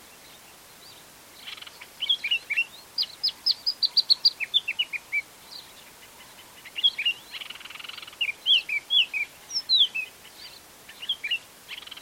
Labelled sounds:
Chestnut-vented Warbler (Curruca subcoerulea)
- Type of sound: song
- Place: Graaff-Reinet, Western District, Eastern Cape, South Africa
- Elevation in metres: 800
- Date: 2019-03-30 09:00